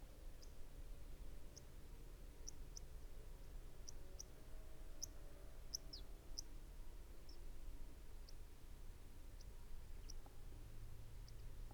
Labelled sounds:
Corn Bunting (Emberiza calandra)
- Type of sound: call
- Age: adult
- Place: Ryedale District (near West Lutton), North Yorkshire, England, United Kingdom
- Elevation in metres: 90
- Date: 2021-07-25 07:20
- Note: Corn bunting call ... dpa 4060s in parabolic to MixPre3 ... not edited ... background noise